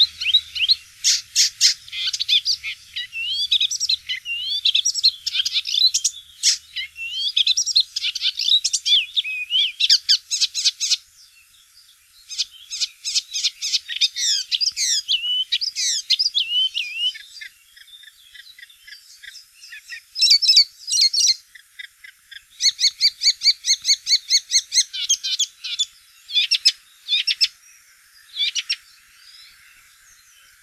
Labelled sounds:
Icterine Warbler (Hippolais icterina)
- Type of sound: song